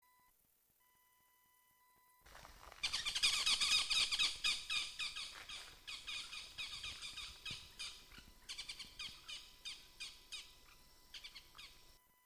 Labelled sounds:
Ochre-marked Parakeet (Pyrrhura cruentata)
- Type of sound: flight call
- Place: Reserva Natural da Vale do Rio Doce, ES, BRAZIL
- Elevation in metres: 50
- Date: 2007-11-11 08:00
- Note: Groupof 6-7 individuals